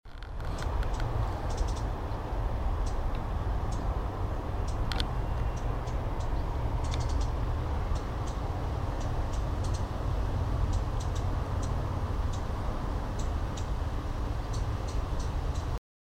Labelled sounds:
Eurasian Wren (Troglodytes troglodytes)
- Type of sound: call
- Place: Plaiaundi, Irun, Gipuzkoa, Euskadi, Spain
- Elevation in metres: 0
- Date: 2015-08-17 12:25